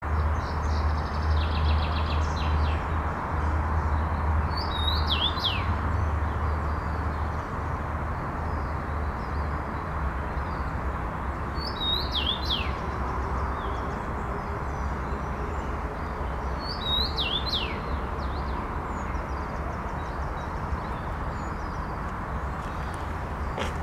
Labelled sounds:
Common Rosefinch (Carpodacus erythrinus)
- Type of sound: song
- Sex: male
- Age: adult
- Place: Botanicheskiy sad (near Cheboksary), Gorod Cheboksary, Chuvashia, Russian Federation
- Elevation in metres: 160
- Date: 2020-05-18 07:30